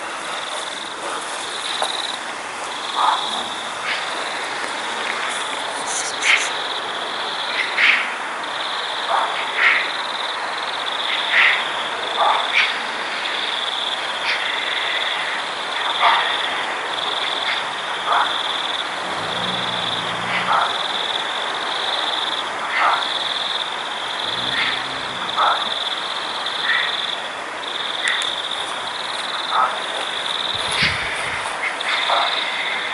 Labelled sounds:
Tawny Frogmouth (Podargus strigoides)
- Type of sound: begging call
- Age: adult, juvenile
- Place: Knoxfield, Victoria, Australia
- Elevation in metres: 90
- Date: 2023-11-15 21:30
- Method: in the hand
- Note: 2 juveniles begging to parent